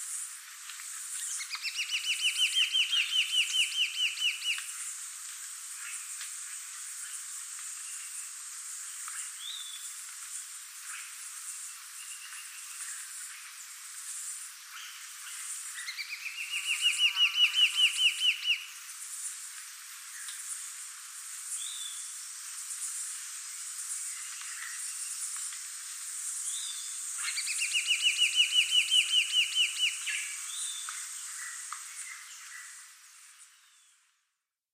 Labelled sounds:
Green-backed Becard (Pachyramphus viridis)